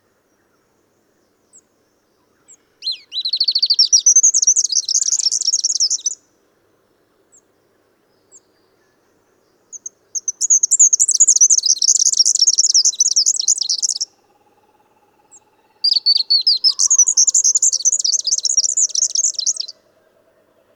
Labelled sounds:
Superb Fairywren (Malurus cyaneus)
- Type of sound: Song